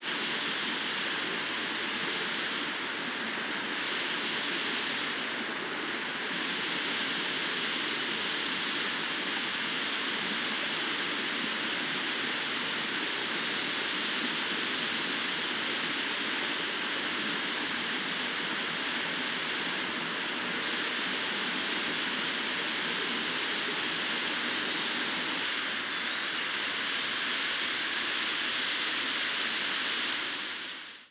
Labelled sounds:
Slaty-backed Forktail (Enicurus schistaceus)
- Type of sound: call
- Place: Ta Nung Valley Da Lat, Lam Dong, Vietnam
- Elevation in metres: 1200
- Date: 2013-01-05 07:41